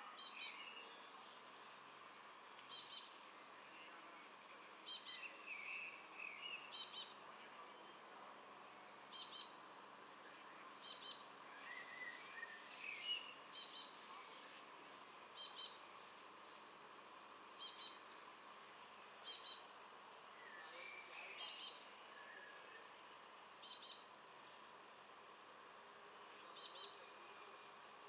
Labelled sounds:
Eurasian Blue Tit (Cyanistes caeruleus)